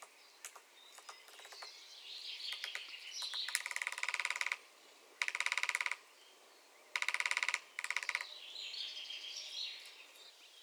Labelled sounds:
Lesser Spotted Woodpecker (Dryobates minor)